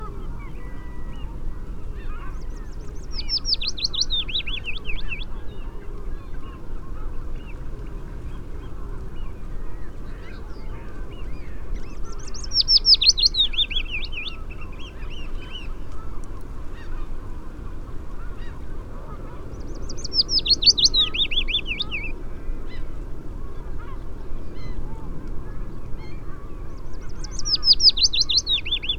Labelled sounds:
Willow Warbler (Phylloscopus trochilus)
- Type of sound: song
- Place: Suffolk Coastal District, Suffolk, England, United Kingdom
- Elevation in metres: 0
- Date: 2010-05-06 06:59